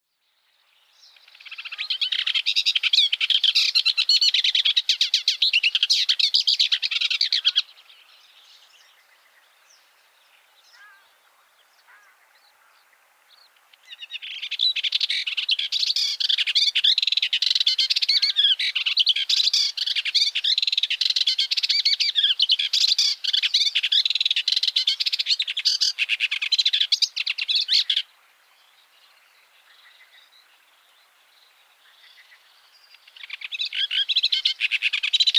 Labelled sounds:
Sykes's Warbler (Iduna rama)
- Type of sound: song
- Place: Kyzylkol lake, South Kazakhstan province, Kazakhstan
- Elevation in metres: 340
- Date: 2012-05-01 06:30